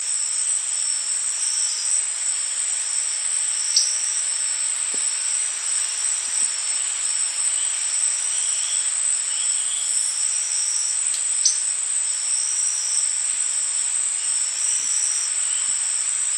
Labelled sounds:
Whiskered Myiobius (Myiobius barbatus)
- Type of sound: call
- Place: Kourou, piste de la Montagne Plomb, French Guiana
- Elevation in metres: 10
- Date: 2019-04-30 10:30